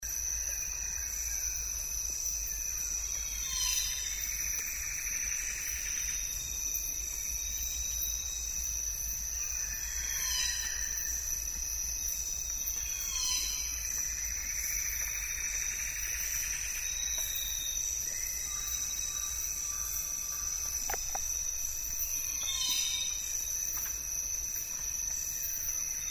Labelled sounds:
Common Paradise Kingfisher (Tanysiptera galatea)
- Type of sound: song
- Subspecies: browningi
- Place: Foli, Halmahera, Indonesia
- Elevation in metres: 150
- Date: 2011-08-21 05:45